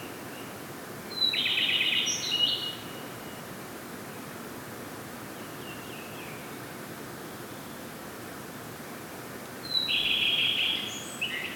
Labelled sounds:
Common Redstart (Phoenicurus phoenicurus)
- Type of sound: song